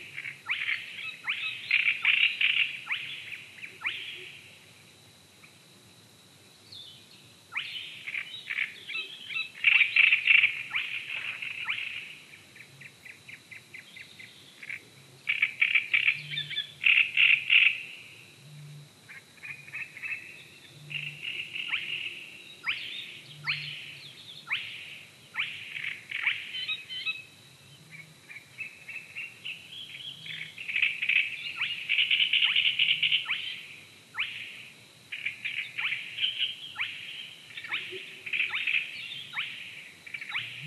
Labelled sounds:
Great Reed Warbler (Acrocephalus arundinaceus)
- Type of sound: song